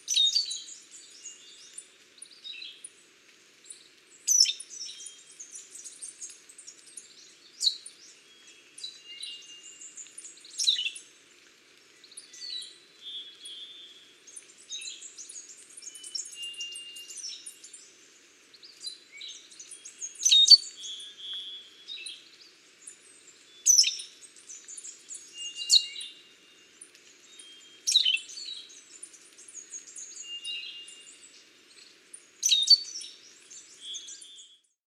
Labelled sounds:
Large-footed Finch (Pezopetes capitalis)
- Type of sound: song